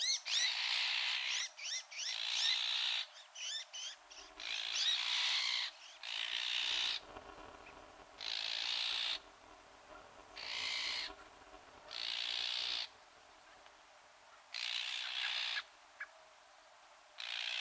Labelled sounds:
Iberian Magpie (Cyanopica cooki)
- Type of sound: call